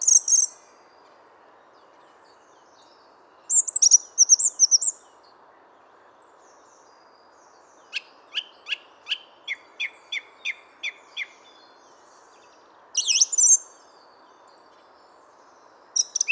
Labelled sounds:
Song Thrush (Turdus philomelos)
- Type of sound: song